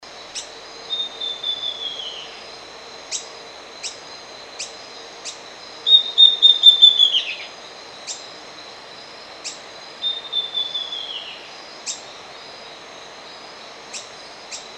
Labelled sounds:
Southern Chestnut-tailed Antbird (Sciaphylax hemimelaena)
- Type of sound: song
- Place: Avispas, cerca de Villa Tunari, Chapare, Departamento de Cochabamba, Bolivia
- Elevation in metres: 380
- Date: 2000-02-19 06:30